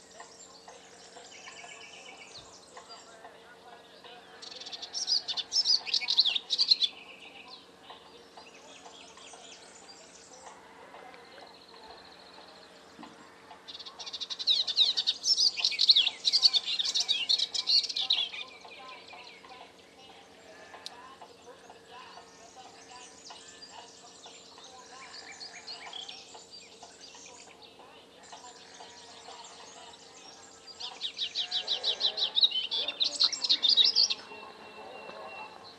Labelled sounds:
Melodious Warbler (Hippolais polyglotta)
- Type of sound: song